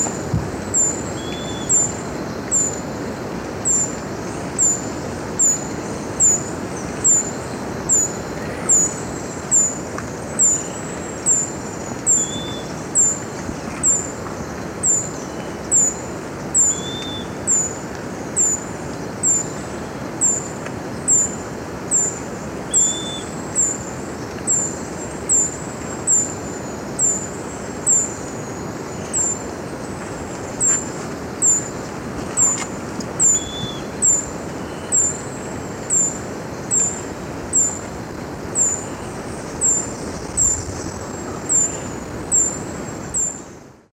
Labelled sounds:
Green-backed Hillstar (Urochroa leucura)
- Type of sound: song